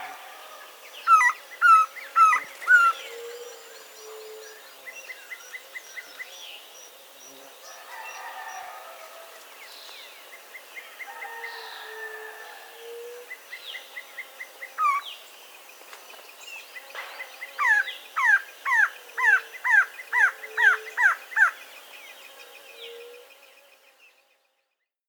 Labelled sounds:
Barred Antshrike (Thamnophilus doliatus)
- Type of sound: call
- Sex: male
- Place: Mana Dulce, Cundinamarca, Colombia
- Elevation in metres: 380
- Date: 2020-06-24 08:30